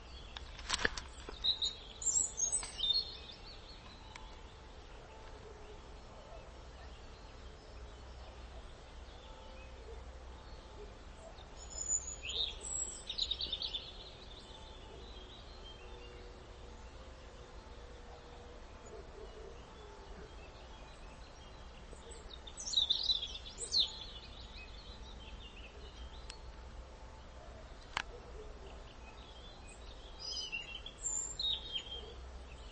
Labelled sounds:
European Robin (Erithacus rubecula)
- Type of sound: song
- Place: Gmina Kęty (near Kobiernice), Powiat bielski, Śląskie, Poland
- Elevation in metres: 280
- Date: 2019-04-25 18:30